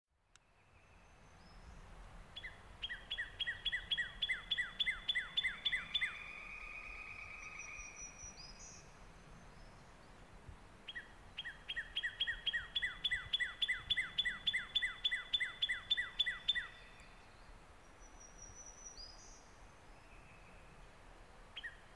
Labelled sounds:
Northern Cardinal (Cardinalis cardinalis)
- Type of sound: song
- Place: Bankhead National Forest, Brushy Creek, Lawrence County, Alabama, United States
- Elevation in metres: 220
- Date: 2017-04-02 08:30
- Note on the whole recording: No modification, bird singing high in tree near creek